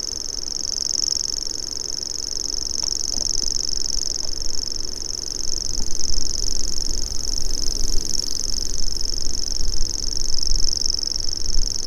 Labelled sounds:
Common Grasshopper Warbler (Locustella naevia)
- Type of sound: song